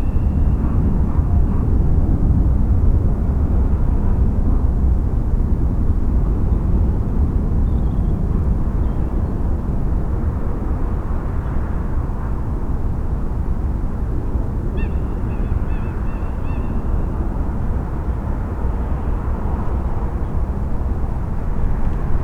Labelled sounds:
Eurasian Coot (Fulica atra)
- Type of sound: nocturnal flight call